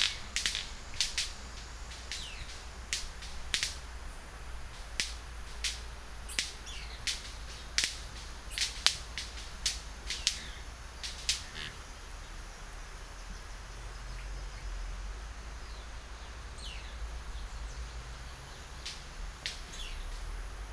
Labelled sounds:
Golden-collared Manakin (Manacus vitellinus)